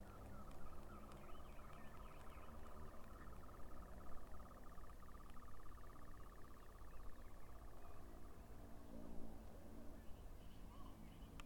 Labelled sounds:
European Nightjar (Caprimulgus europaeus)
- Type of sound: call, wind down call
- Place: Great Britain (near Poole), Dorset, England, United Kingdom
- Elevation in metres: 40
- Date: 2020-06-17 10:30